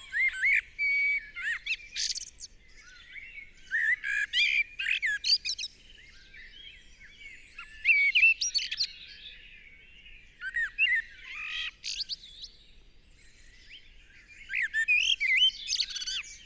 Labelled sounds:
Common Blackbird (Turdus merula)
- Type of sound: song